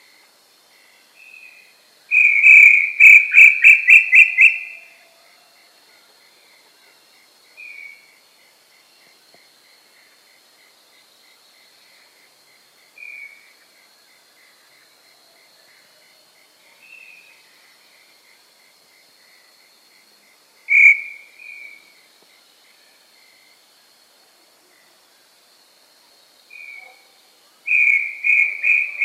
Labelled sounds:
Brown Tinamou (Crypturellus obsoletus)
- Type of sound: song